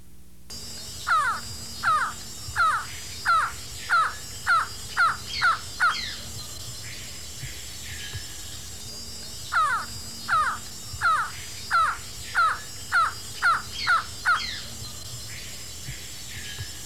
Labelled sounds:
Band-tailed Antshrike (Thamnophilus melanothorax)
- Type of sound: call
- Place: Brownsberg, Suriname